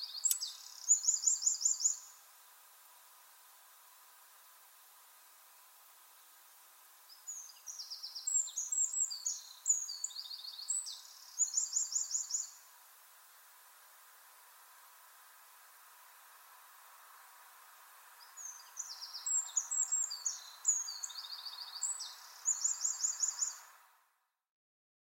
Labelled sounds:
Eurasian Wren (Troglodytes troglodytes)
- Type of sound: song